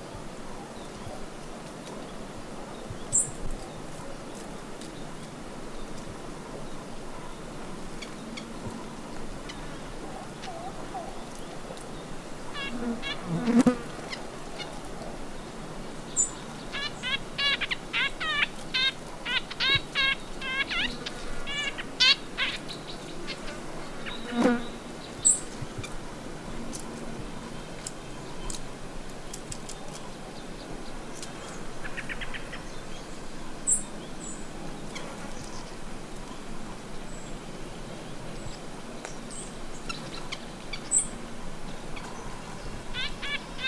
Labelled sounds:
Red-breasted Nuthatch (Sitta canadensis)